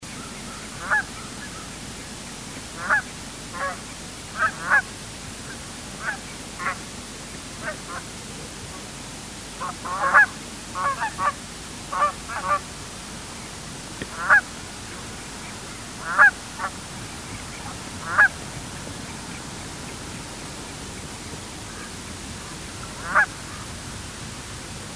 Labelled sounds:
Canada Goose (Branta canadensis)
- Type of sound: call
- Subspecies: moffitti
- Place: Wyoming: Yellowstone NP: Haydn Valley, United States
- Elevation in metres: 2300
- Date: 2018-08-24 06:10